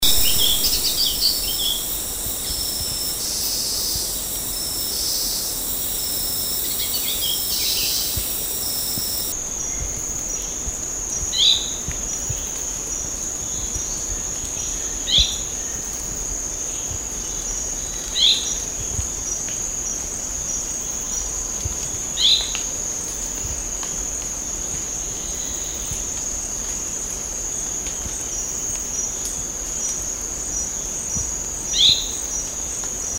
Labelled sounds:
Hairy-backed Bulbul (Tricholestes criniger)
- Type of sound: song
- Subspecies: viridis
- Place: Rainforest Discovery Center, Forest Trail, Sepilok, Sandakan, Sabah, Malaysia
- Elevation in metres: 300
- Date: 2009-08-06